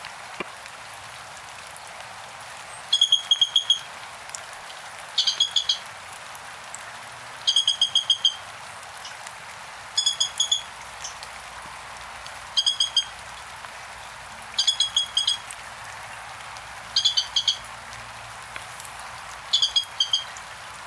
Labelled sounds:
Virginia Rail (Rallus limicola)
- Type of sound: call
- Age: adult
- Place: Swan Lake, Victoria, Vancouver Island, BC, Canada
- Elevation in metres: 10
- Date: 2021-11-14 11:00
- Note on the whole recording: Calls from single individual in dense bushes in wet grasslands on southern side of Swan Lake